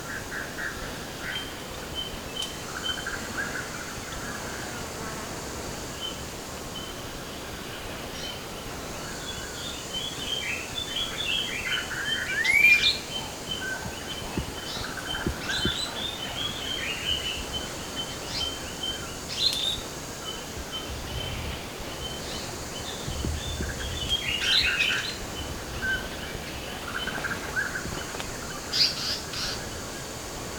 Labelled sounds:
Tanzanian Illadopsis (Illadopsis distans)